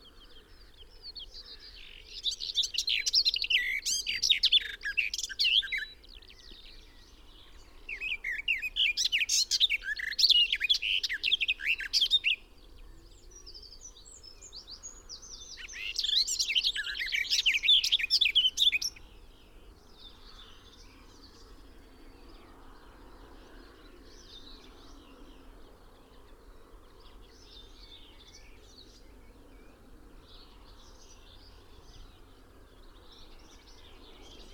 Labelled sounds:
Garden Warbler (Sylvia borin)
- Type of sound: song